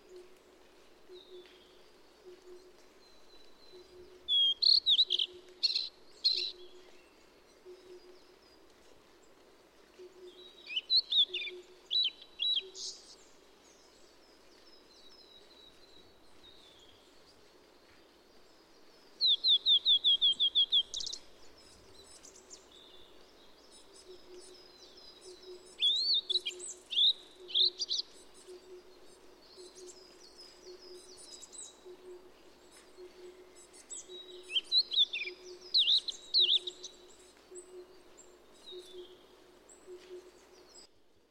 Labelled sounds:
Blue-and-white Flycatcher (Cyanoptila cyanomelana)
- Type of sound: song